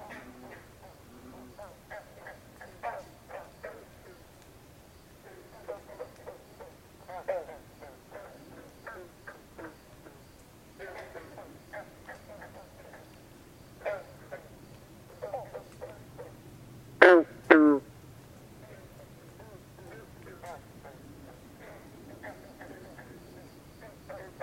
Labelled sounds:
Bronze Frog (Aquarana clamitans)
- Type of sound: advertisement call